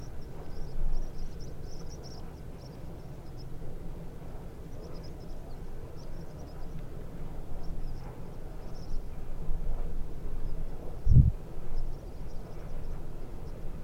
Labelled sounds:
Grey-crowned Rosy Finch (Leucosticte tephrocotis)
- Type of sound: call, flight call
- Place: Kevin Rim, Toole County, Montana, United States
- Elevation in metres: 1200
- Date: 2014-12-24 08:45